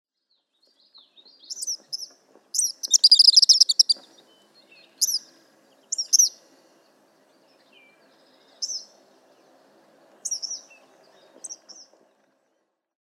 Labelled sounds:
Eastern Kingbird (Tyrannus tyrannus)
- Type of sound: call
- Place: Plum Island, Newbury, Essex County, Massachusetts, United States
- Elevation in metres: 15
- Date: 2018-07-16 10:00